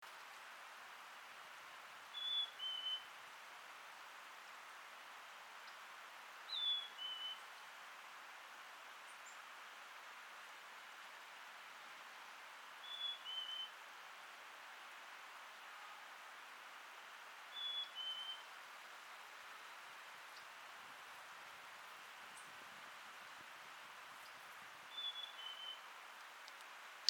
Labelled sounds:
Black-capped Chickadee (Poecile atricapillus)
- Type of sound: song
- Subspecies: garrinus
- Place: Fort Collins, Larimer County, Colorado, United States
- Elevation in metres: 1500
- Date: 2016-05-03 11:00
- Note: Same individual from XC320377. Singing from mid-canopy in riparian deciduous forest along the Cache La Poudre River in Lee Martinez Park. Recording filtered to reduce interference from flowing river